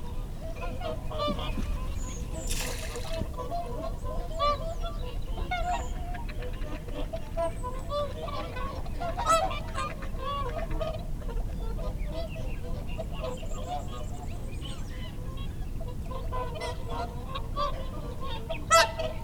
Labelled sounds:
Whooper Swan (Cygnus cygnus)